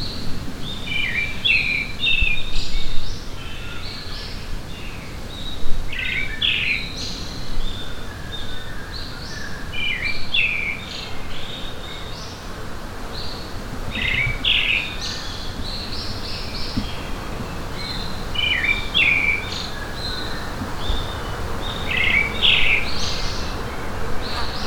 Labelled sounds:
Pale Thrush (Turdus pallidus)
- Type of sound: song